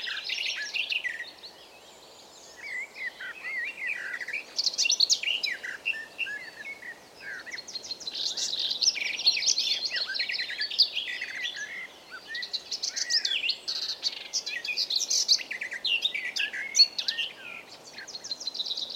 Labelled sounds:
Garden Warbler (Sylvia borin)
- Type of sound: song